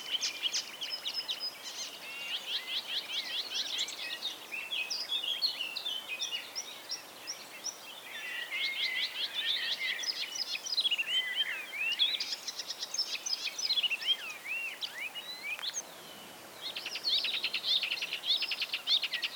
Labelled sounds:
Icterine Warbler (Hippolais icterina)
- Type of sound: song